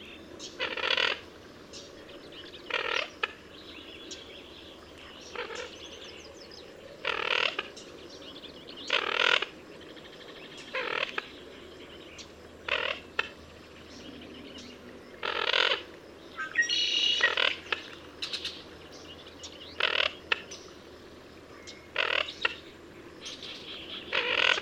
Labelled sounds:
American Coot (Fulica americana)
- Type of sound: call